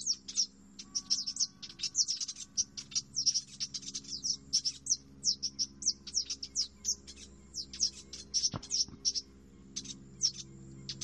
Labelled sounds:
Black-headed Weaver (Ploceus melanocephalus)